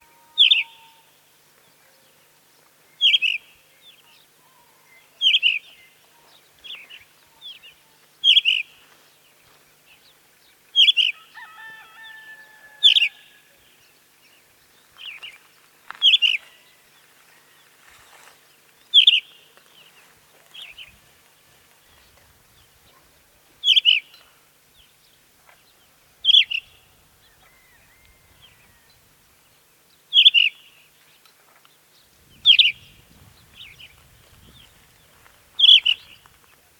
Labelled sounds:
Blackstart (Oenanthe melanura)
- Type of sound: song
- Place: Wadi Feynan, Dana NP, Jordan
- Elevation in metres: 320
- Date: 2011-04-06 06:50